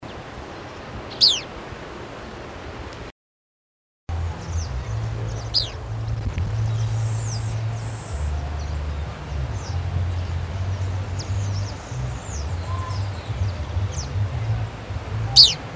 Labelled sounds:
Coopmans's Elaenia (Elaenia brachyptera)
- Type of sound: call
- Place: Napo: Cosanga, Ecuador
- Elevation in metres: 1929
- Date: 2014-03-05 09:55
- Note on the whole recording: In low shrubs in gardens and along edge of football field. First call at 09:55 in the morning, rest from 18:00 hrs the same evening. Videotaped by Luis Salagaje in the morning